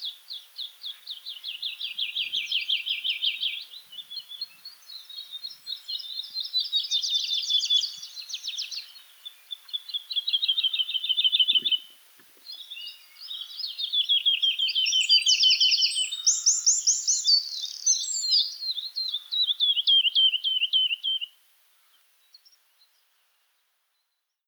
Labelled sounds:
Woodlark (Lullula arborea)
- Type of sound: song